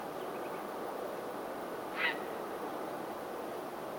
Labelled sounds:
Grey Heron (Ardea cinerea)
- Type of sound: nocturnal flight call
- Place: Saint-Rambert-d'Albon, Drôme, Auvergne-Rhône-Alpes, France
- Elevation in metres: 160
- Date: 2020-04-12 04:00